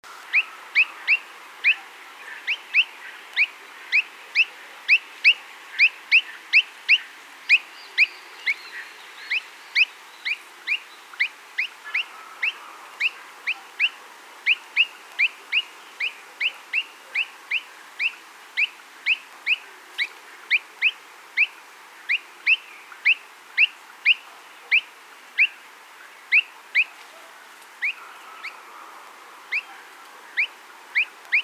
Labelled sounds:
Rufous-backed Antvireo (Dysithamnus xanthopterus)
- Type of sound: call
- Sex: male
- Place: Serra dos Orgaos National Park. Teresopolis, Brazil
- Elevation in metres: 1000
- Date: 2002-09-11 12:24
- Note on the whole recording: montane forest with much bamboo - natural calls of single male, moving through midstorey